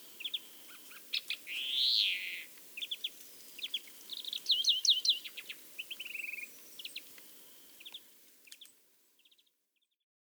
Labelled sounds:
European Greenfinch (Chloris chloris)
- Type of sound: song